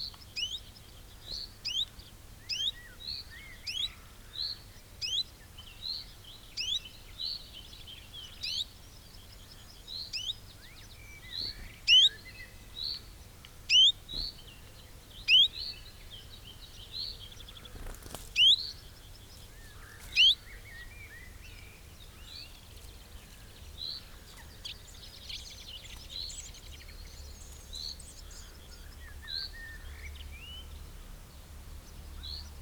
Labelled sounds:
Common Chiffchaff (Phylloscopus collybita)